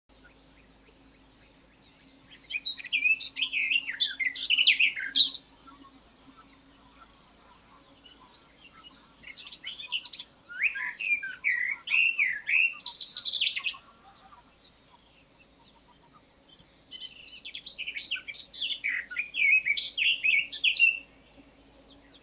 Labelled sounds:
Garden Warbler (Sylvia borin)
- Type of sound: song
- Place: Oder-Spree (near Storkow (Mark)), Brandenburg, Germany
- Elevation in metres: 40
- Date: 2018-05-08 05:40